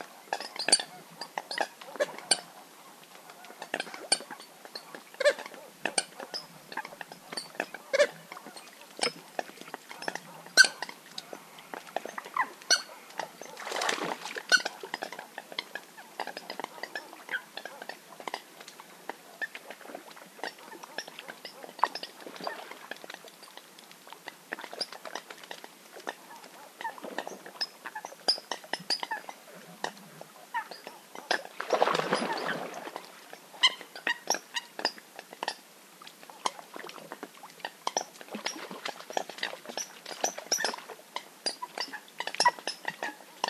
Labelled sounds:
Eurasian Coot (Fulica atra)
- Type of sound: call